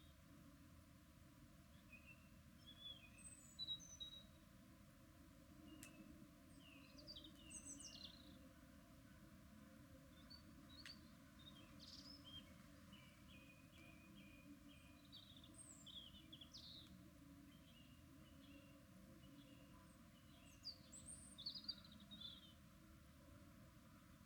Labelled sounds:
Song Thrush (Turdus philomelos)